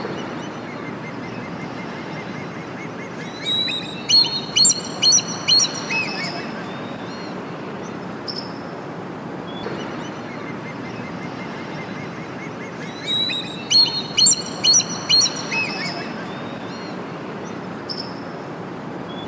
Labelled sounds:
Common Black Hawk (Buteogallus anthracinus)
- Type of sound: song
- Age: adult
- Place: Costa del Este, near Panama City, Panama
- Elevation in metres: 0
- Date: 2020-03-04 08:26
- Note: Recorded from the balcony of our condo